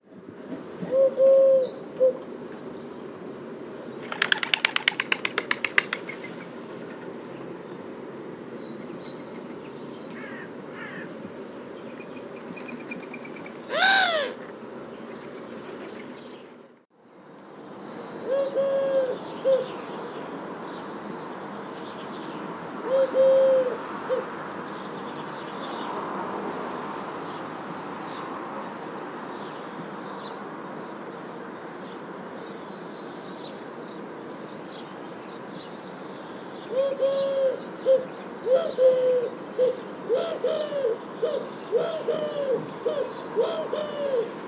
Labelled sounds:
Eurasian Collared Dove (Streptopelia decaocto)
- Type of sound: call, flight call, song, wingbeat
- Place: Hägendorf, Olten, Solothurn, Switzerland
- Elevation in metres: 500
- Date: 2018-03-17 08:53